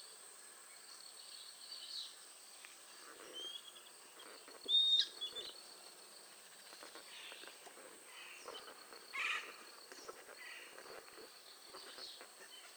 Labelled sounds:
Northern Beardless Tyrannulet (Camptostoma imberbe)
- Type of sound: call